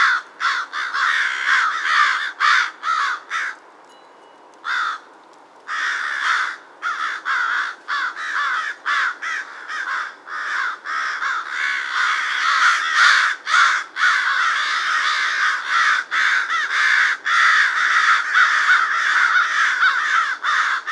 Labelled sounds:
American Crow (Corvus brachyrhynchos)
- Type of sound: call